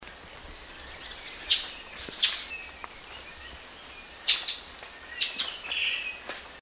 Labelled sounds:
Bernier's Vanga (Oriolia bernieri)
- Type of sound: call
- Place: Chez Arol, Masoala NP, Madagascar
- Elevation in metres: 200
- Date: 2013-12-06 08:00